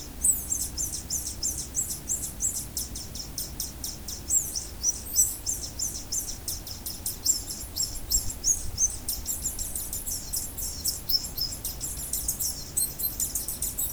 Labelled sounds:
Wine-throated Hummingbird (Selasphorus ellioti)
- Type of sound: song
- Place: Montetik, San Cristóbal de las Casas, Chiapas, Mexico
- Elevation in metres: 2600
- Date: 2021-08-24 09:12